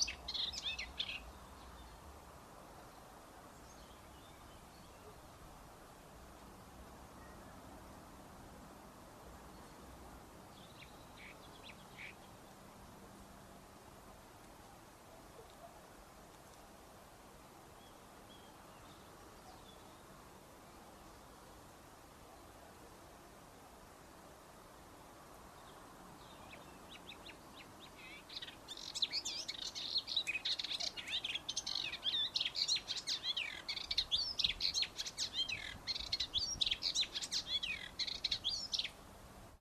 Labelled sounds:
Melodious Warbler (Hippolais polyglotta)
- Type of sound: song